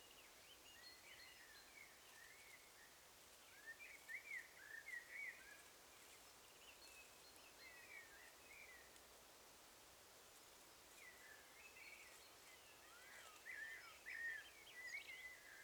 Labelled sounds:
Common Blackbird (Turdus merula)
- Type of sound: song